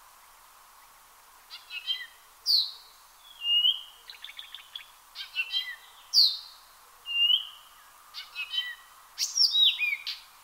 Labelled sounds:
Blyth's Reed Warbler (Acrocephalus dumetorum)